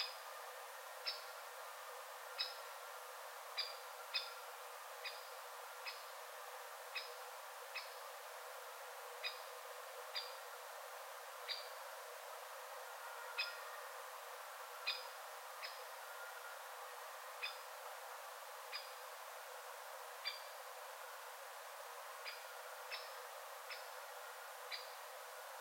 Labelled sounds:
Great Spotted Woodpecker (Dendrocopos major)
- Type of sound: alarm call